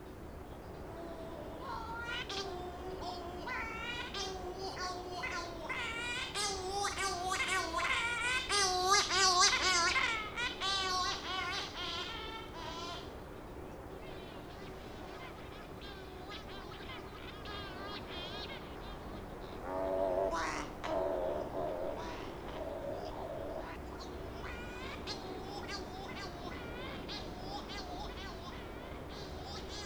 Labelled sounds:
Cory's Shearwater (Calonectris borealis)
- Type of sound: call
- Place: Madeira Island (near Caniço), Madeira, Portugal
- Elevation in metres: 240
- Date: 2019-06-26 23:30
- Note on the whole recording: During almost a week spent at Mochico, Madeira, between 22nd and 26th June 2019, the sound of Cory's Shearwaters could be heard, starting about 2230hrs (an hour after darkness) and continuing at a steady intensity for roughly two hours. By about 0100hrs the performance was just about over. At the end of the night (around 0600hrs) there was a brief resumption of calling. I do not know if Cory's Shearwaters breed in the area where the recording was made. The site consists of sea cliffs marking the entrance to a wide valley - in which is located the town of Mochico. Light pollution made it easy to see Cory's Shearwaters flying quickly and using shallow fairly rapid wing-beats (suggesting the flight action of a Curlew), or gliding and sometimes doubling up in flight with another individual and flying in unison, like courting Common or Arctic Terns. The recording's acoustics - especially a Doppler effect - indicate that all of the callers are in flight and not at rest. A check of literature shows that male Cory's possess higher-pitched voices than females. Indeed, the scale of difference is obvious in several parts of the recording. Nonetheless, there is a certain commonality to the pattern of some notes. In males, a common burst consists of two or three similar notes that end in what sounds like a strained intake of breath (of course, birds do not actually breathe like humans); in the female, the equivalent version is low, hoarse, and lacking in 'bounce'. BWP [Birds of the Western Palearctic] says that the male voice 'resembles crying of a human infant'. I can relate to that - although the human infant sounds as if it inhaled helium before starting to cry! On the clip, a female is unmistakeable at 0:19 for five seconds. Less dramatic sounds from females are at 0:33 to the 38th second and from 1:31 over the following four seconds. At times a somewhat different 'didgeridoo' quality characterizes the vocals - I am not sure which sex produces these calls (female?). An example of the sound I mean can be heard at 0:49 until the 53rd second